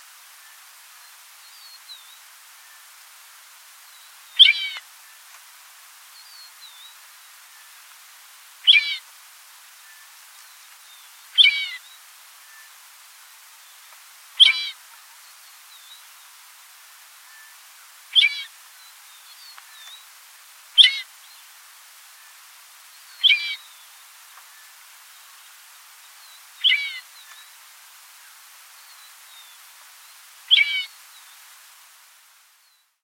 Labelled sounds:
Cape Longclaw (Macronyx capensis)
- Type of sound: call